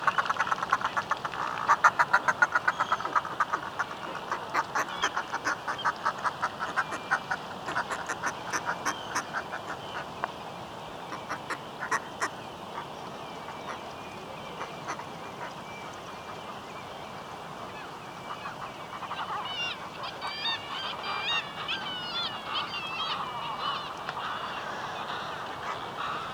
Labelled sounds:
Northern Fulmar (Fulmarus glacialis)
- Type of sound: call
- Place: Arnarstapi, Western Region, Iceland
- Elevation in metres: 10
- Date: 2018-07-14 11:00